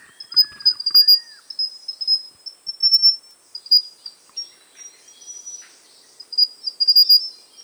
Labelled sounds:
Spotted Elachura (Elachura formosa)
- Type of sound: song
- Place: Monghsat (near Mae Ai), Mae Ai District, Chiang Mai, Thailand
- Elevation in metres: 2000
- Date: 2014-02-27 07:50
- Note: Two birds seen later. In damp, densely vegetated gully with stream. On Thai side of the border. Same birds as XC564708